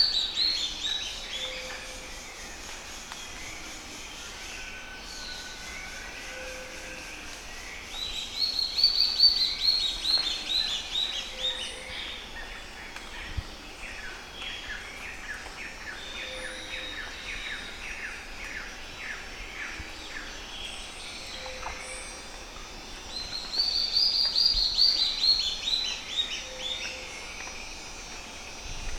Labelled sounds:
Spot-backed Antbird (Hylophylax naevius)
- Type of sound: song